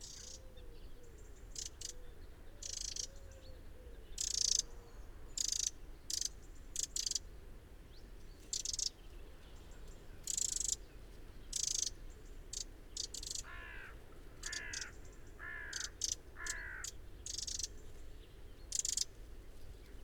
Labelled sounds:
Eurasian Wren (Troglodytes troglodytes)
- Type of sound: call
- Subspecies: troglodytes
- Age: adult
- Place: Ryedale District, (near West Lutton), North Yorkshire, England, United Kingdom
- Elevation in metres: 100
- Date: 2020-09-30 07:11